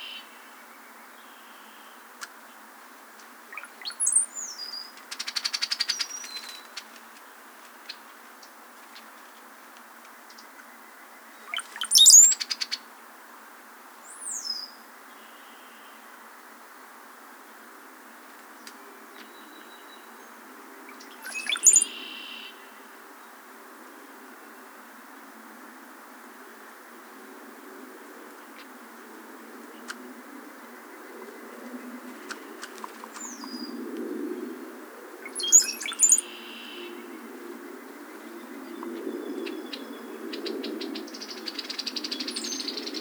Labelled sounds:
Brown-headed Cowbird (Molothrus ater)